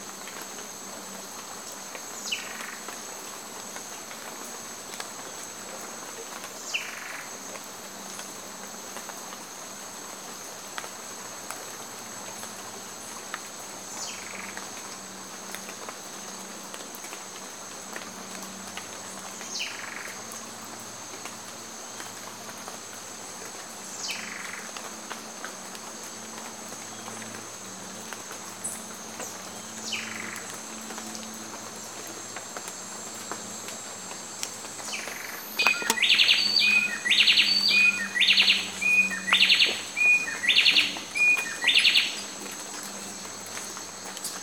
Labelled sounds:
Bay Wren (Cantorchilus nigricapillus)
- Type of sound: call, song
- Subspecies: costaricensis
- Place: La Selva Biological Station, Costa Rica
- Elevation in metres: 60
- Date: 2019-07-20 07:30
- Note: Calls natural; song response to playback